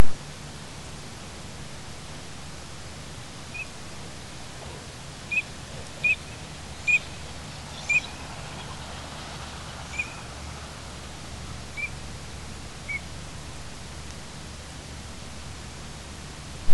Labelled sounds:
Eurasian Teal (Anas crecca)
- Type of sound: nocturnal flight call
- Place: Ireland (near Ballyvoge), Cork, County Cork, Ireland
- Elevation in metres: 50
- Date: 2021-09-11 03:00